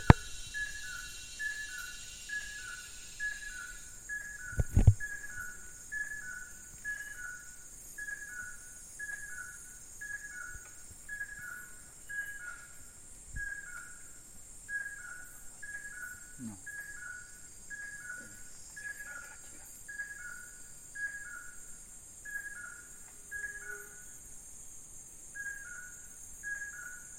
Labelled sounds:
Chestnut-headed Crake (Rufirallus castaneiceps)
- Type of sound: song
- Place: Vereda Paraiso Villagarzón, Putumayo, Colombia
- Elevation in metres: 340
- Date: 2014-09-17 16:30
- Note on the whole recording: Hábitat: Selva húmeda de tierra firme en bosque denso y cerca a una pequeña quebrada